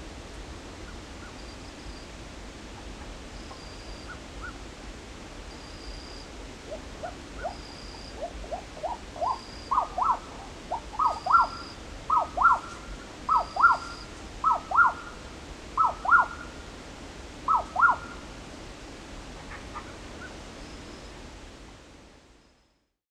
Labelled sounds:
Freckled Nightjar (Caprimulgus tristigma)
- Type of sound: song